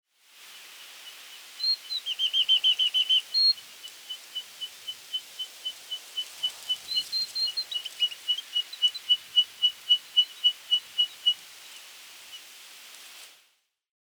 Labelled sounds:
Cricket Warbler (Spiloptila clamans)
- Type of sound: call, song
- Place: Oued Jenna, Western Sahara, Morocco
- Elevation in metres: 279
- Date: 2014-03-05 10:00